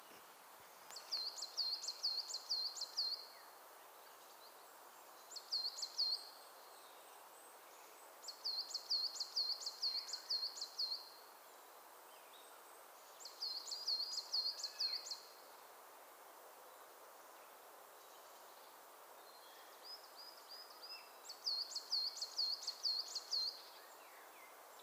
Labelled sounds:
Coal Tit (Periparus ater)
- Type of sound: song
- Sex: male
- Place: Rozendaal, Rozendaal, Gelderland, Netherlands
- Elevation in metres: 70
- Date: 2016-03-18 10:15
- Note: other male shortly in the background